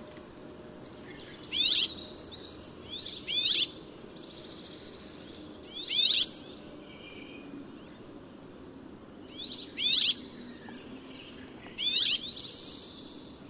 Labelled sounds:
Rock Sparrow (Petronia petronia)
- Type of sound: song